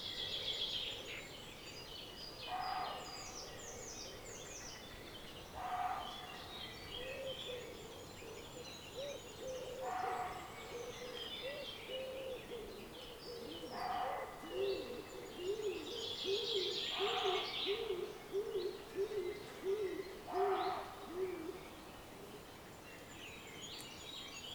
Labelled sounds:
Stock Dove (Columba oenas)
- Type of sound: song